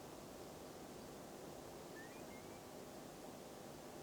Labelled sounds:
Eurasian Curlew (Numenius arquata)
- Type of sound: flight call, nocturnal flight call
- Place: Wijk bij Duurstede, Utrecht, Netherlands
- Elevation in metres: 4
- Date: 2020-04-08 01:45